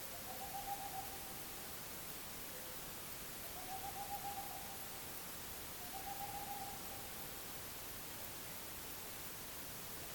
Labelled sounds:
Boreal Owl (Aegolius funereus)